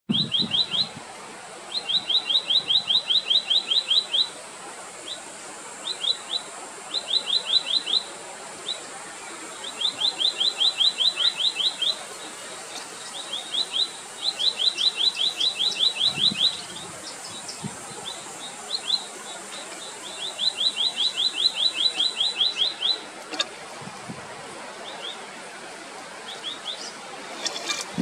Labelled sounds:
Scrub Greenlet (Hylophilus flavipes)
- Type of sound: song
- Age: adult
- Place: Taratara, Venezuela
- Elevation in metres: 40
- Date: 2020-07-08 08:30
- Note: Entonando su canto. Muy bien observada y registrada